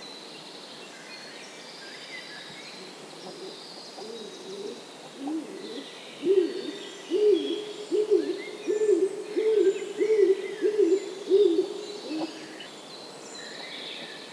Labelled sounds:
Stock Dove (Columba oenas)
- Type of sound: song